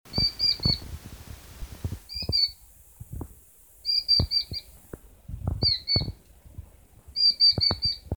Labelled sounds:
Paramillo Tapaculo (Scytalopus canus)
- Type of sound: call
- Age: adult
- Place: RNA El Colibrí del Sol, Páramo de Frontino, Antioquia, Colombia
- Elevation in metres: 3500
- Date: 2019-09-18 09:30